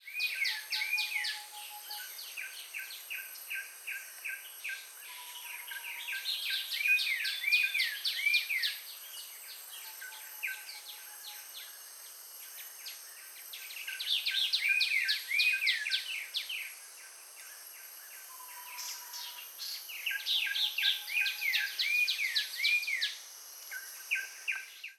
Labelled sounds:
Sooty-capped Babbler (Malacopteron affine)
- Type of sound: duet
- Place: San Kala Khiri national park, Thailand
- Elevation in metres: 100
- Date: 2023-05-20 10:00